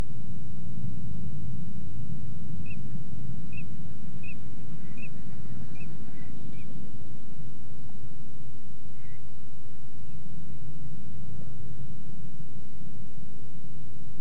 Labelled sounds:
Eurasian Teal (Anas crecca)
- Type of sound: nocturnal flight call
- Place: Carne, Wexford, County Wexford, Ireland
- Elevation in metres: 0
- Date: 2022-11-28 07:30